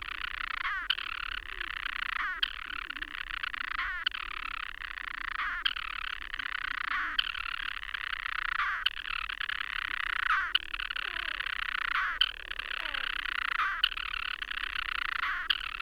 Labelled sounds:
European Storm Petrel (Hydrobates pelagicus)
- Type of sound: song